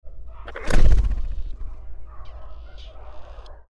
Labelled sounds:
Grey Partridge (Perdix perdix)
- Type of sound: call, flight call
- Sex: female
- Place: Powiat łowicki, województwo łódzkie, Poland
- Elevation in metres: 80
- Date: 2019-05-23 20:00
- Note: female - probably, start